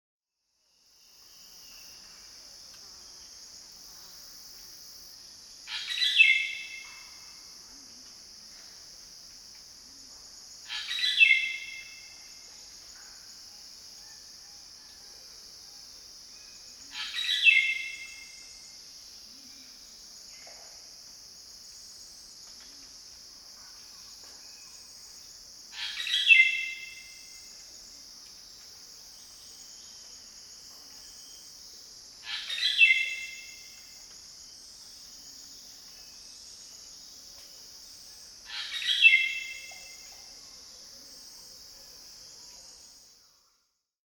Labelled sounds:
Spangled Drongo (Dicrurus bracteatus)
- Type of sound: song
- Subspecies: carbonarius
- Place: near Marandan Weser, Batanta, Indonesia
- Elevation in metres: 30
- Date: 2019-08-23 15:30